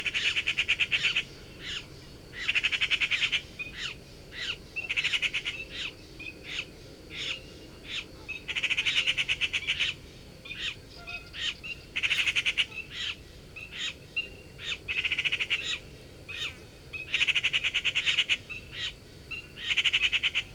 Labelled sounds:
Great Spotted Cuckoo (Clamator glandarius)
- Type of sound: begging call
- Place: La Londe-les-Maures, Var, Provence-Alpes-Côte d'Azur, France
- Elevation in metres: 10
- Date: 2018-08-05 10:30